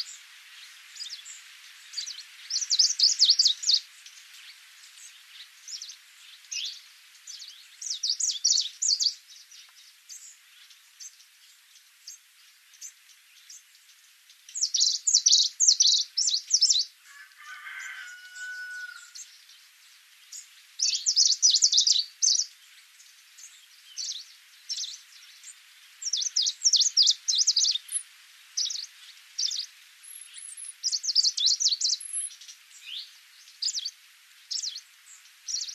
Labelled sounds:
Green Warbler (Phylloscopus nitidus)
- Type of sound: song